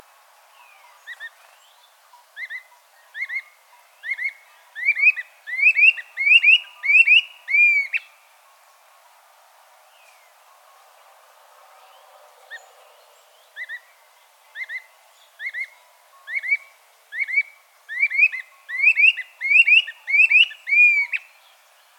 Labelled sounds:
Bright-rumped Attila (Attila spadiceus)
- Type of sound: song
- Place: Panuco Road, Sinaloa, Mexico
- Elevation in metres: 150
- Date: 2005-03-24 09:00